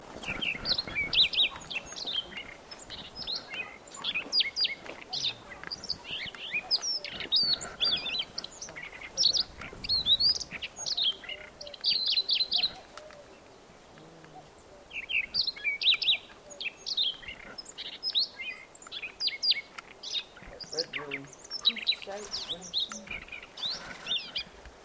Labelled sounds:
Siberian Rubythroat (Calliope calliope)
- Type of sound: song
- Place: Erdene, Töv, Mongolia
- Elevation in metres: 1600
- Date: 2017-06-01 08:00